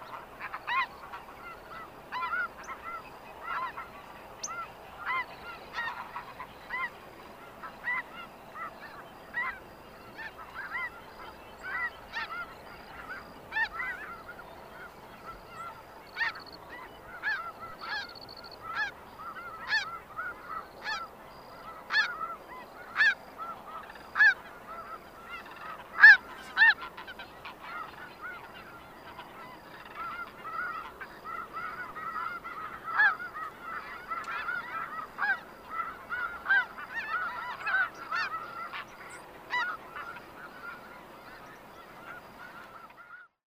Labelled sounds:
Snow Goose (Anser caerulescens)